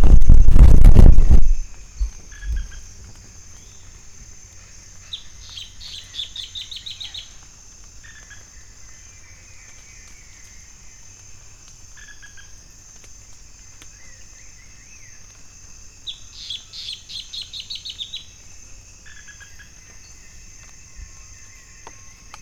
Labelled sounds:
Striated Antbird (Drymophila devillei)
- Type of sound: song